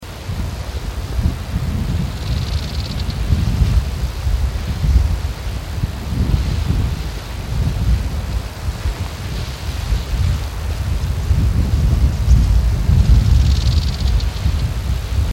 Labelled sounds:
Striated Earthcreeper (Geocerthia serrana)
- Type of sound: song
- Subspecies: serrana
- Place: Huarochirí, Gobierno Regional de Lima, Peru
- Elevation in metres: 3900
- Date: 2017-07-19 07:11